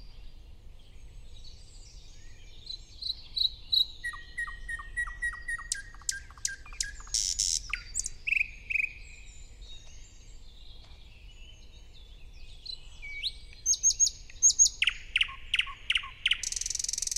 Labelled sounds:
Thrush Nightingale (Luscinia luscinia)
- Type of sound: song